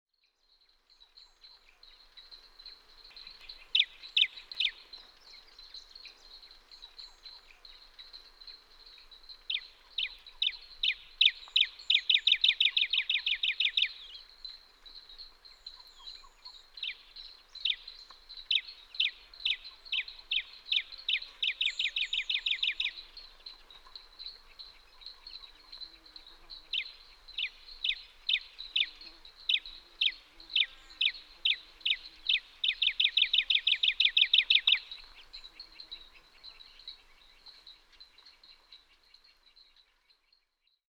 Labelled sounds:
Grey Emutail (Bradypterus seebohmi)
- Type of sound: song
- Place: Ranomafana trail, Ranomafana NP, Fianarantsoa Prov., Madagascar
- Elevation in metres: 1000
- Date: 2015-11-02 09:08